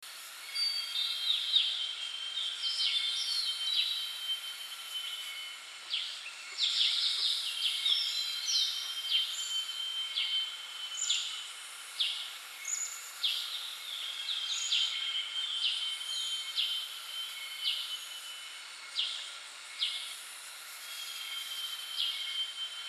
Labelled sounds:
Black-headed Bulbul (Brachypodius melanocephalos)
- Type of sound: call, song
- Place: Taman Negara National Park Malaysia (near Kuala Tahan), Pahang, Malaysia
- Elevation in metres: 80
- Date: 2005-02-28 18:20
- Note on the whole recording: At the riverside. Calls (tschipp ...). Song at the end)